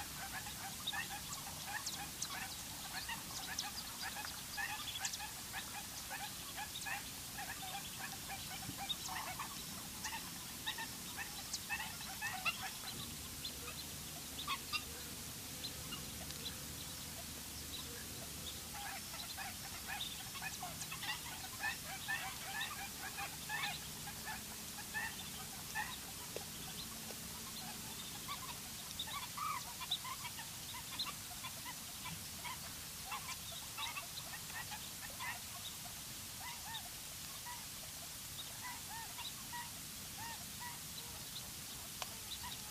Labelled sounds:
Black-winged Stilt (Himantopus himantopus)
- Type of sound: call